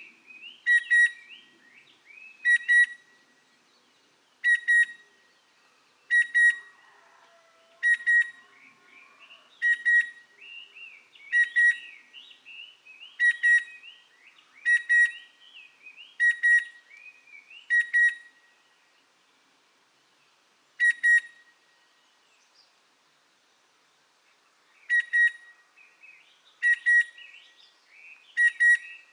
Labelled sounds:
Chestnut-winged Cuckoo (Clamator coromandus)